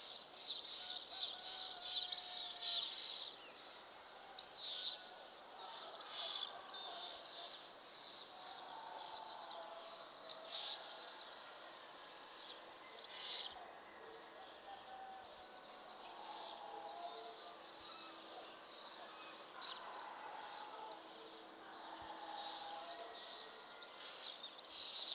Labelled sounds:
Pallid Swift (Apus pallidus)
- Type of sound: khz